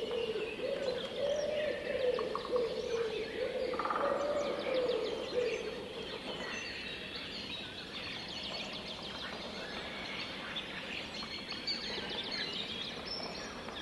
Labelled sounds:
Common Wood Pigeon (Columba palumbus)